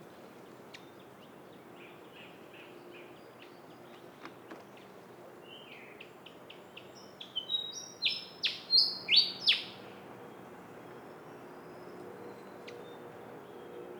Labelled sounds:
Malaysian Pied Fantail (Rhipidura javanica)
- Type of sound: song
- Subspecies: longicauda
- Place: Bang Pu Mai, Samut Prakan, Thailand
- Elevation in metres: 0
- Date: 2019-05-13 10:23